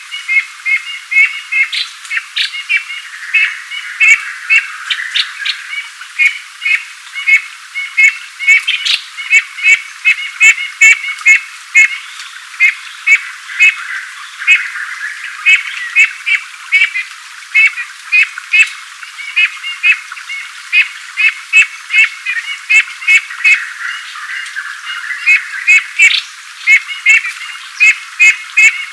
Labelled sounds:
Tanzanian Illadopsis (Illadopsis distans)
- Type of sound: call